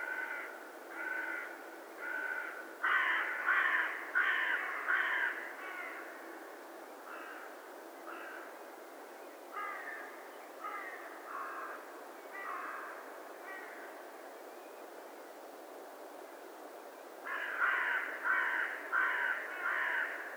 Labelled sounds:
Carrion Crow (Corvus corone)
- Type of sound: call